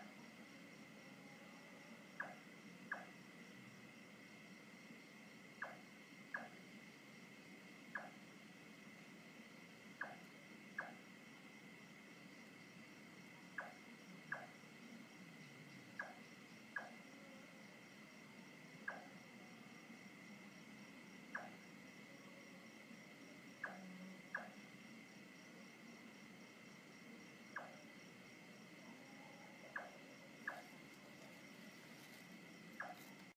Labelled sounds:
Large-tailed Nightjar (Caprimulgus macrurus)
- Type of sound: call